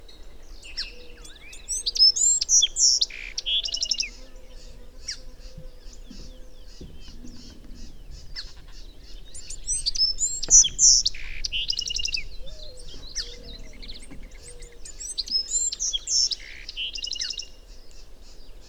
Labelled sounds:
Bewick's Wren (Thryomanes bewickii)
- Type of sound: song
- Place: General Bravo, Nuevo León, Mexico
- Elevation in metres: 260
- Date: 2017-07-20 08:00